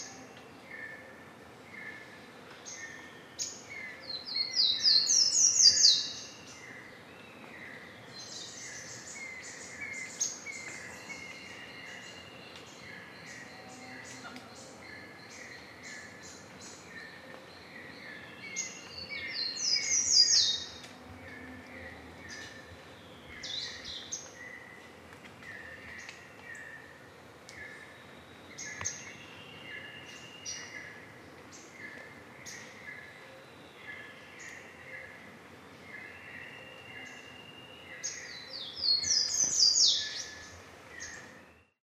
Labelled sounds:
Golden-crowned Warbler (Basileuterus culicivorus)
- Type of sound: song